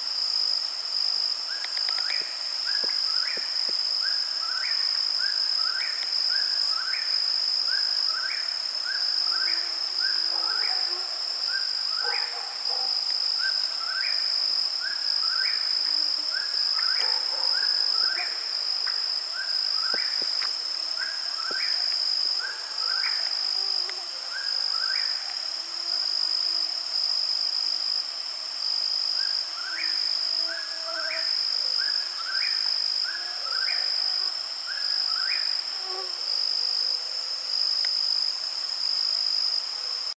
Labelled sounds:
Eastern Whip-poor-will (Antrostomus vociferus)
- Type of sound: call, song
- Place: Saint Gabriel, Iberville Par., LA, United States
- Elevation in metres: 20
- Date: 2012-03-14 19:35
- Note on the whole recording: Natural vocalizations from two or three birds in subcanopy of disturbed bottomland deciduous forest. These birds wintered locally, and were seen only when flying between perches